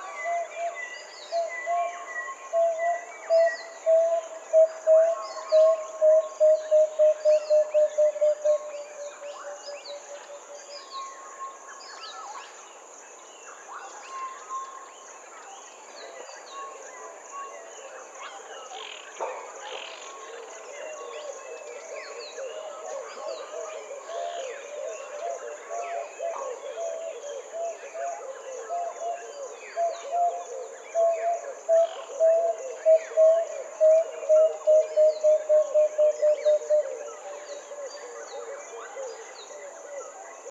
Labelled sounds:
Emerald-spotted Wood Dove (Turtur chalcospilos)
- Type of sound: song